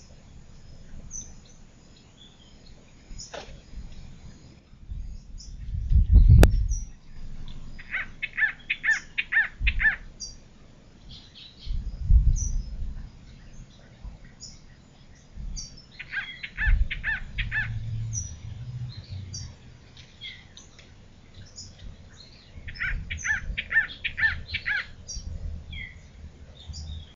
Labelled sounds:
Rio Branco Antbird (Cercomacra carbonaria)
- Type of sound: song